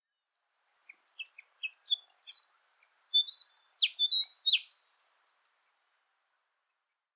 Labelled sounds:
Malaysian Pied Fantail (Rhipidura javanica)
- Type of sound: song
- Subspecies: longicauda
- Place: Hat Kanxa, Vientiane Prefecture, Laos
- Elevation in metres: 170
- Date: 2021-02-13 08:30